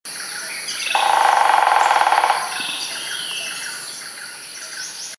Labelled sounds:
Pale-headed Woodpecker (Gecinulus grantia)
- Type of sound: drumming
- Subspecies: indochinensis
- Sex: male
- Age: adult
- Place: Cát Tiên National Park, Tân Phú, Dong Nai, Vietnam
- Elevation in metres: 130
- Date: 2023-03-23 07:00
- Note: Same as XC799442 & XC799443